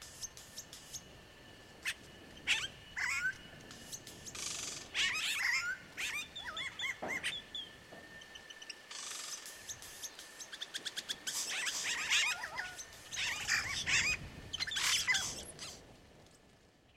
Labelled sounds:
Yellow-rumped Cacique (Cacicus cela)